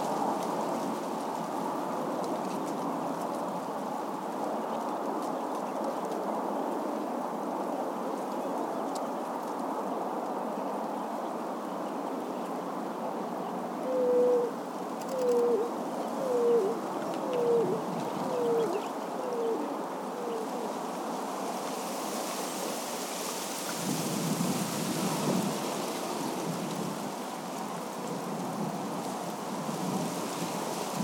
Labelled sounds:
Lesser Roadrunner (Geococcyx velox)
- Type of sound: song